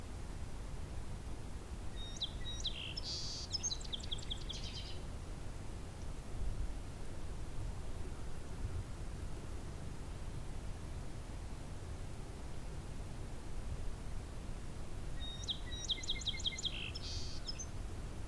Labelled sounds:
Song Sparrow (Melospiza melodia)
- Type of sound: song
- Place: Port Elgin, Bruce County, Ontario, Canada
- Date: 2010-04-13 13:13
- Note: Habitat: shrubs adjacent to cultivated cropland